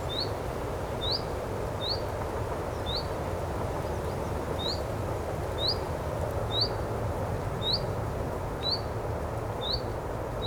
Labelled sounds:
Common Redstart (Phoenicurus phoenicurus)
- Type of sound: call